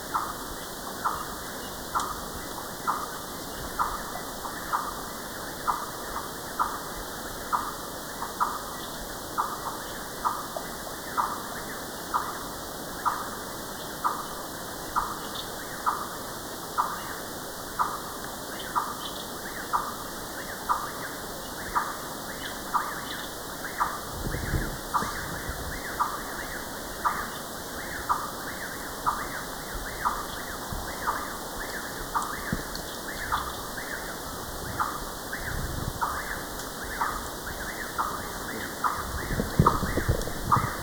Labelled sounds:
Green Barbet (Stactolaema olivacea)
- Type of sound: call